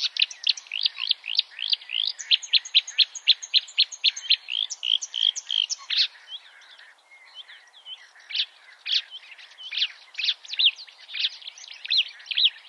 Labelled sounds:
Marsh Warbler (Acrocephalus palustris)
- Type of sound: song